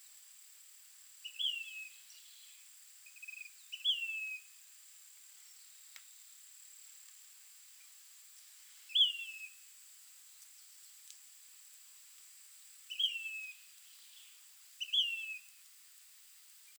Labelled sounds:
Say's Phoebe (Sayornis saya)
- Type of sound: song